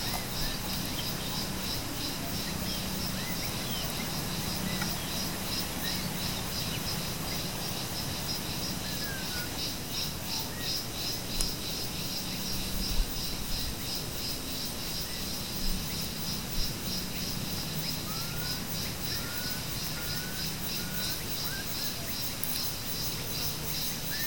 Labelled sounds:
Malayan Partridge (Arborophila campbelli)
- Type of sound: call